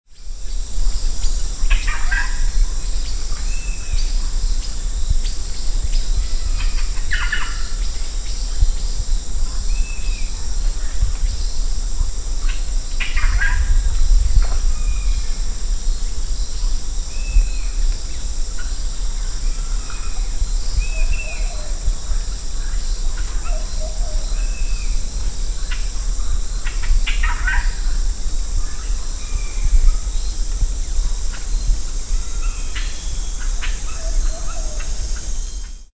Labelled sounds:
Velvet-fronted Grackle (Lampropsar tanagrinus)
- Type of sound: call?
- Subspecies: tanagrinus
- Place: Otorongo Lodge, Loreto, Peru
- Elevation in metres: 100
- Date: 2010-05-28 9:40
- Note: At least 3 birds present